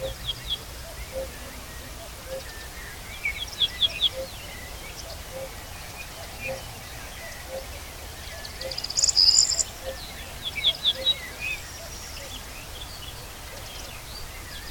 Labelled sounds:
Common Cuckoo (Cuculus canorus)
- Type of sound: song